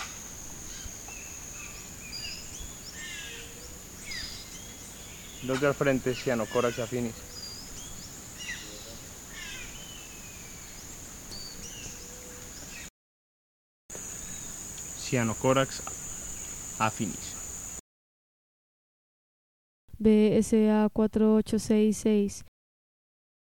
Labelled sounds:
Black-chested Jay (Cyanocorax affinis)